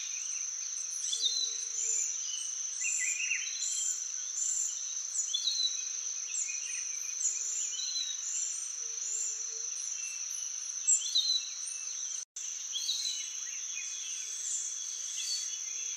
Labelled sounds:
Piratic Flycatcher (Legatus leucophaius)
- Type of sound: song